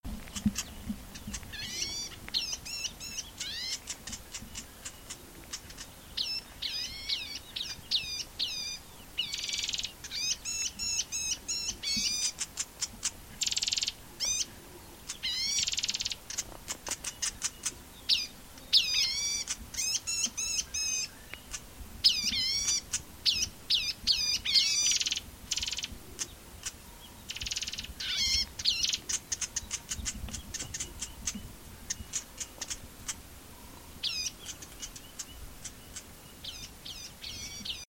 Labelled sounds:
Lazy Cisticola (Cisticola aberrans)
- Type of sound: call
- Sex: female, male
- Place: Grahamstown, Western District, Eastern Cape, South Africa
- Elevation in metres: 500
- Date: 2015-08-08 08:30
- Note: Two birds seen calling from bush on the roadside in Acacia Karoo scrub vegatation